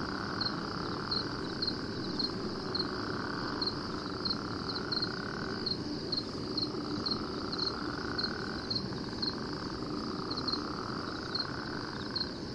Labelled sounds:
Lichtenstein's Sandgrouse (Pterocles lichtensteinii)